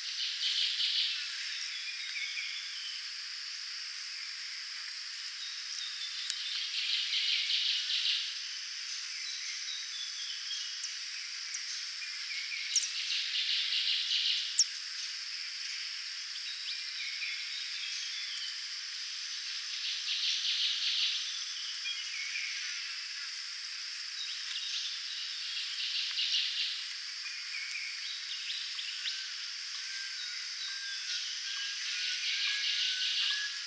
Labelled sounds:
Evergreen Forest Warbler (Bradypterus lopezi)
- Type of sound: song